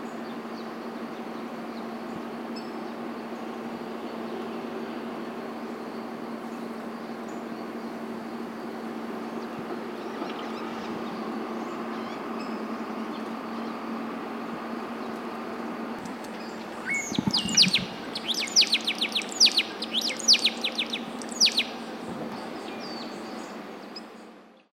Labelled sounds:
Scrub Blackbird (Dives warczewiczi)
- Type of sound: song